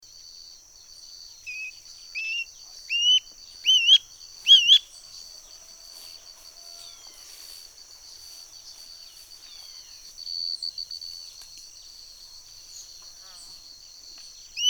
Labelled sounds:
Grey-crowned Flatbill (Tolmomyias poliocephalus)
- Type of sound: song
- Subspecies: poliocephalus
- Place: Mitu, Vaupes, Colombia
- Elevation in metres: 190
- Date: 2011-06-13 06:10